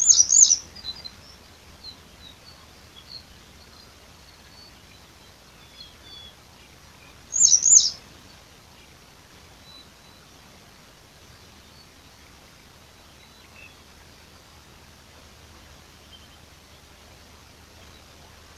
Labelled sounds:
Western Yellow Wagtail (Motacilla flava)
- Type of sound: song